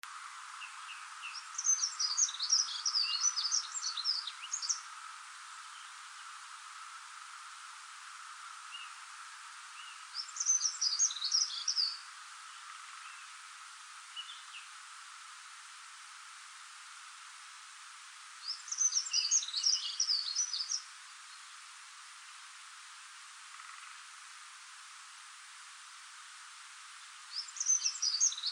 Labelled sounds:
Dunnock (Prunella modularis)
- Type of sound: song
- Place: augsburg-siebentischwald-ehem. behringer hof, Germany
- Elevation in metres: 500
- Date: 2017-03-11 09:00